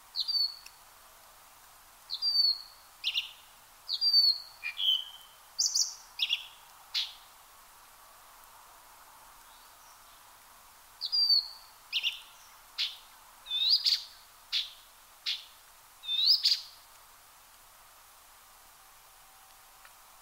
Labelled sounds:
Blyth's Reed Warbler (Acrocephalus dumetorum)